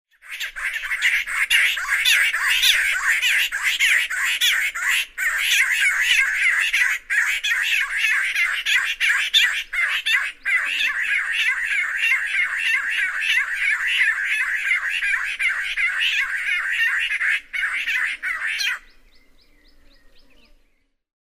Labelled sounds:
Dusky Babbler (Turdoides tenebrosa)
- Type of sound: song
- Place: Murchison falls National Park, Uganda
- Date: 2022-06-16 16:00